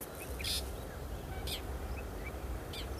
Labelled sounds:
Bay-backed Shrike (Lanius vittatus)
- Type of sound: alarm call, call
- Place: Pisegaon, Durg, Chhattisgarh, India
- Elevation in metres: 280
- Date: 2016-11-24 07:00
- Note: Two adults were perched about 50 meters apart in a field and calling